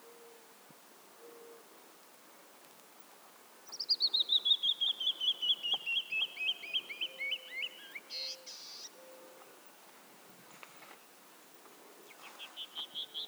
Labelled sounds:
Canyon Wren (Catherpes mexicanus)